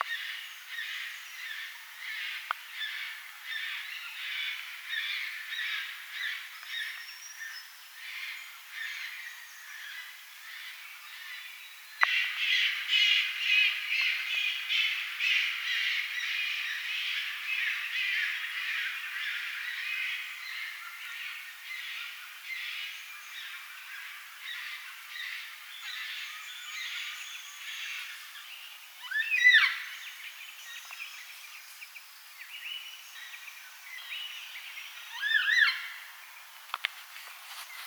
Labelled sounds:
Baudin's Black Cockatoo (Zanda baudinii)
- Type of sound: call
- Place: Deepdene, Shire of Augusta-Margaret River, Western Australia, Australia
- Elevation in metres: 70
- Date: 2018-12-06 10:00
- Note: A pair at top of dead tree in dense woods, about 20 meters above ground. Pair were perched at top and moving around large branches while calling